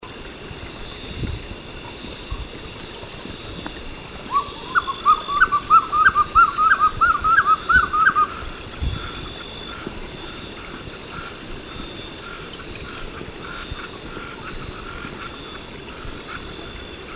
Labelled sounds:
Lyre-tailed Nightjar (Uropsalis lyra)
- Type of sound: song
- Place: Napo: km 11.6 Narupa-Loreto road, Ecuador
- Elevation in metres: 1350
- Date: 1992-05-31 20:30